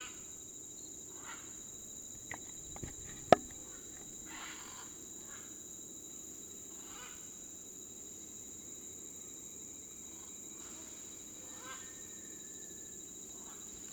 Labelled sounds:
Blue-and-yellow Macaw (Ara ararauna)
- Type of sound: song
- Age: adult
- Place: Puerto Boyacá, Boyacá, Colombia
- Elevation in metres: 140
- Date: 2020-07-22 06:30
- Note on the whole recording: 8 individuals